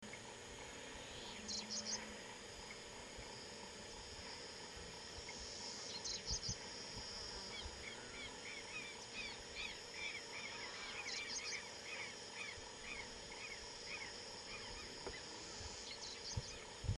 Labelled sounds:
Short-billed Pipit (Anthus furcatus)
- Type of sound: song
- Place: Manguera Azul, Lavalleja, Uruguay
- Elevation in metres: 00
- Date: 2006-12-17 14:50